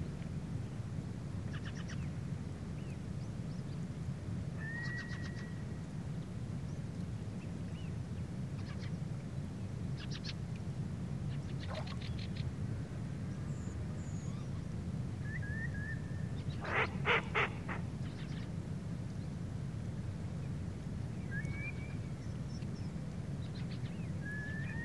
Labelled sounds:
Fieldfare (Turdus pilaris)
- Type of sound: flight call